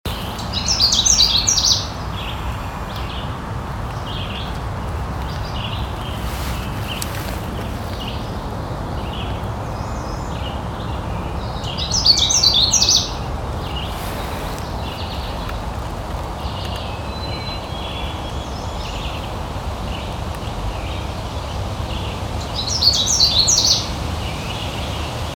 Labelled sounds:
Canada Warbler (Cardellina canadensis)
- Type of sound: song
- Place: Bart Thomson Trail - North Loop (near Timmins), Cochrane District, Ontario, Canada
- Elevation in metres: 300
- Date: 2022-06-10 07:30